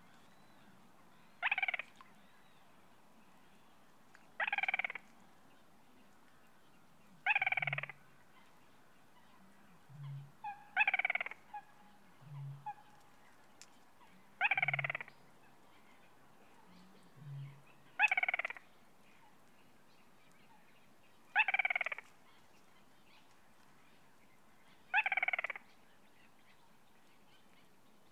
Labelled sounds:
Little Crake (Zapornia parva)
- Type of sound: call